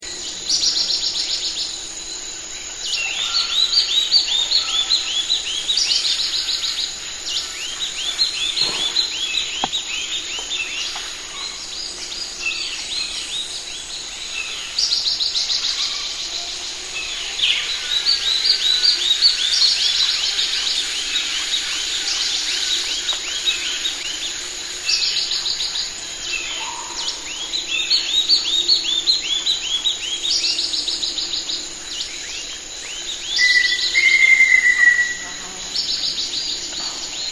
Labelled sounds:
Spot-backed Antbird (Hylophylax naevius)
- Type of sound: call, song, calls. song
- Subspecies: inexpectatus
- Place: Sajta, Cochabamba, Bolivia
- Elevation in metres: 250
- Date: 1994-12-01 7:30